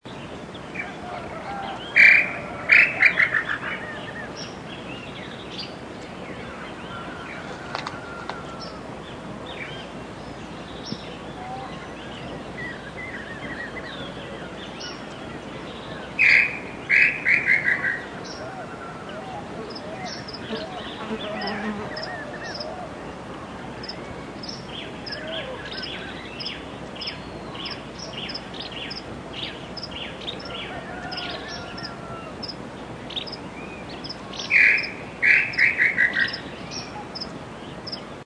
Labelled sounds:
Tataupa Tinamou (Crypturellus tataupa)
- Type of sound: short song
- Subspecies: lepidotus
- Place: Porteiras, Altinho, Pernambuco, Brazil
- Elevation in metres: 460
- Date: 2005-12-26 07:10